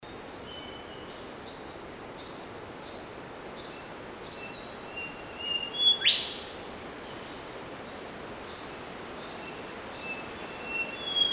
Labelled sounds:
Australian Golden Whistler (Pachycephala pectoralis)
- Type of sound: call
- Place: Royal National Park, New South Wales, Australia
- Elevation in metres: 50
- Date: 2012-11-14 13:30